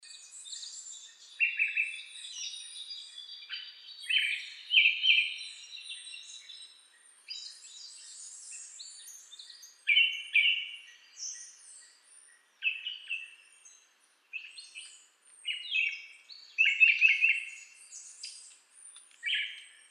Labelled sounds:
Black Thrush (Turdus infuscatus)
- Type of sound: song
- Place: Campamento El Triunfo, Chiapas, Mexico
- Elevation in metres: 1900
- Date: 2015-03-26 06:29
- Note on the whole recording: much vocal appropriation; singing from the canopy